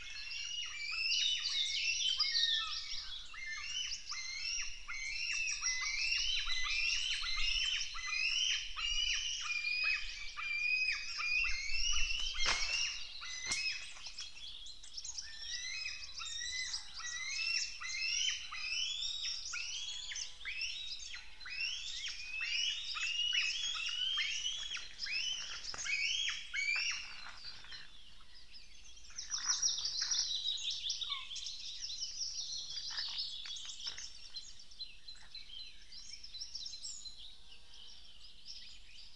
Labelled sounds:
White-tailed Eagle (Haliaeetus albicilla)
- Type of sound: begging call